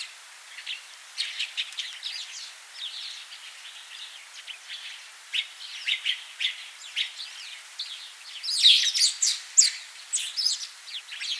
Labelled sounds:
Grey-crowned Rosy Finch (Leucosticte tephrocotis)
- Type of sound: call